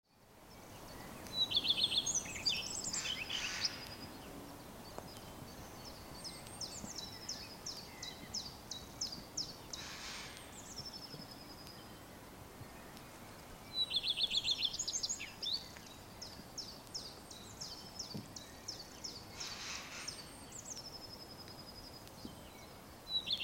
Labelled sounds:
Common Redstart (Phoenicurus phoenicurus)
- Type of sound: song
- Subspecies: phoenicurus
- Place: Langenholte, Zwolle, Overijssel, Netherlands
- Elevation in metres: 0
- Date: 2014-04-19 12:09